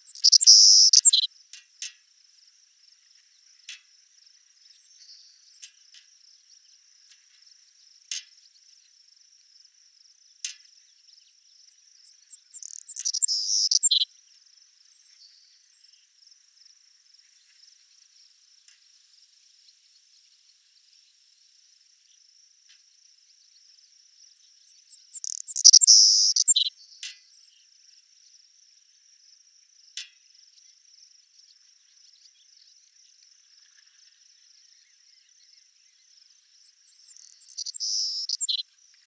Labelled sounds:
Savannah Sparrow (Passerculus sandwichensis)
- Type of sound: song